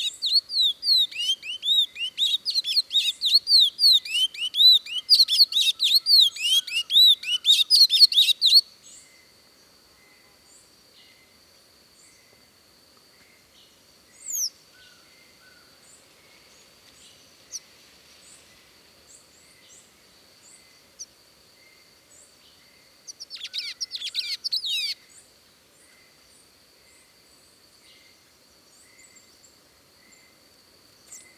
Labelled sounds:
Azure-shouldered Tanager (Thraupis cyanoptera)
- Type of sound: song